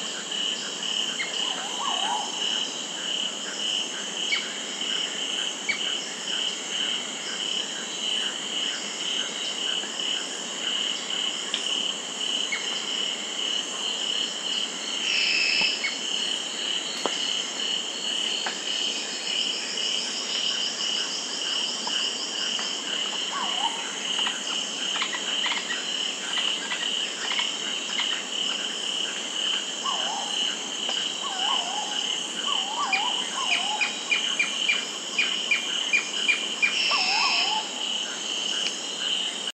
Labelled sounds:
Yellow-billed Jacamar (Galbula albirostris)
- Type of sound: call